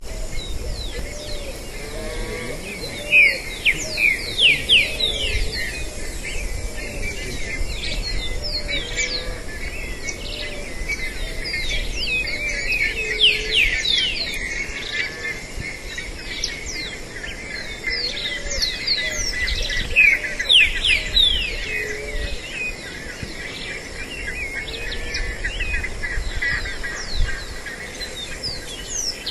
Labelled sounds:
Green-winged Saltator (Saltator similis)
- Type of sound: song
- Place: Arroyo Mataojo -Salto, Uruguay
- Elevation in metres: 50
- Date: 2010-11-28